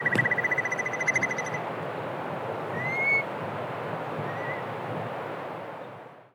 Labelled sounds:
Eurasian Whimbrel (Numenius phaeopus)
- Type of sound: flight call
- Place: Salinas da Ribeira do Almargem, Tavira, Faro, Portugal
- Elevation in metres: 0
- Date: 2021-04-23 15:10